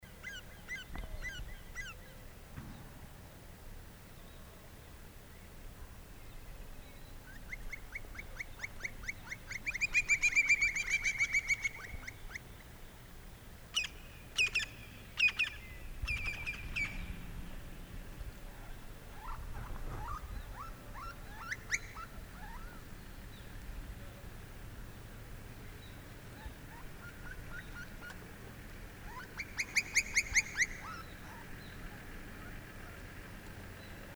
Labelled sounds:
Campo Flicker (Colaptes campestris)
- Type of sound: song
- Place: Campo Avalos, Casco Cambai, Monte Caseros, Corrientes, Argentina
- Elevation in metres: 80
- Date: 2010-08-18